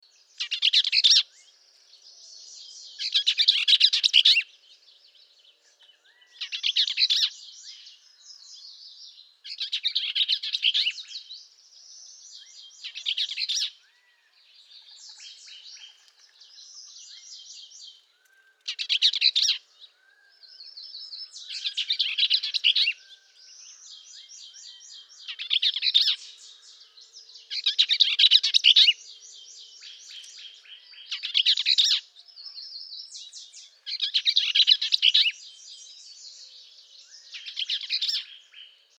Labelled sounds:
Bell's Vireo (Vireo bellii)
- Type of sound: song
- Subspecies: arizonae
- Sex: male
- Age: adult
- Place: San Bernardino National Wildlife Refuge, Cochise County, Arizona, United States
- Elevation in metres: 1100
- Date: 2022-05-23 07:34
- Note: singing from 2-3 m up inside mesquites